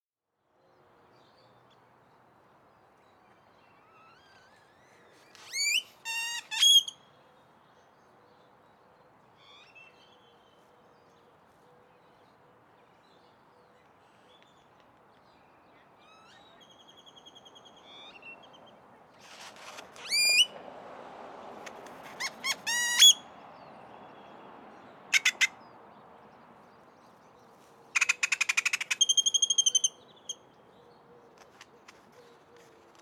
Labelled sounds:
Great-tailed Grackle (Quiscalus mexicanus)
- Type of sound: call, song
- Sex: male, uncertain
- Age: adult
- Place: Granada Park (near Phoenix), Maricopa County, Arizona, United States
- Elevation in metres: 380
- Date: 2020-03-19 08:28
- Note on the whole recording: Single male in an African sumac in city park, singing and calling loudly. At 1:32 other grackles made a certain call, which caused this grackle to change its posture, bring its feathers in (non-puffed out) and nervously looked around. After a few seconds it piped in with similar notes which must be an alarm call. I did not see what the alarm was about. At the end, it flew several meters away to forage in the grass. Zoom H5+Sennheiser ME66